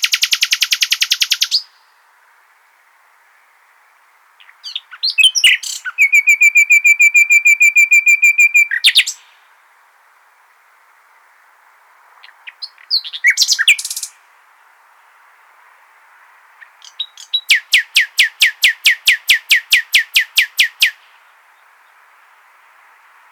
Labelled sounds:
Common Nightingale (Luscinia megarhynchos)
- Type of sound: song